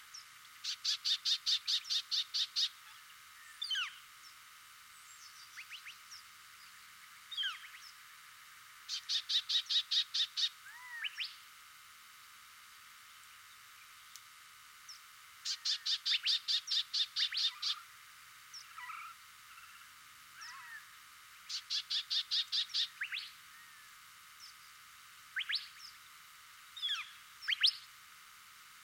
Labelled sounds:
Black-tailed Gnatcatcher (Polioptila melanura)
- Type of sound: song
- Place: Mesa, Maricopa County, Arizona, United States
- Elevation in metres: 600
- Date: 2015-04-20 05:41
- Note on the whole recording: Unfortunately microphone noise in track. Recorded with Sennheiser ME64 /K6 microphone on a Olympus LS-14 recorder. Modifications: Removed Frequency Band 0 to 1200. Same individual as XC253889 & XC278950